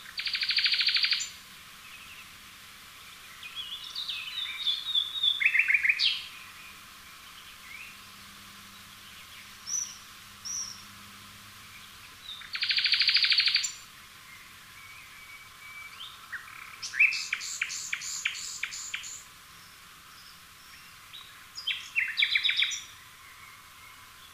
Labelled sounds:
Common Nightingale (Luscinia megarhynchos)
- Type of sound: song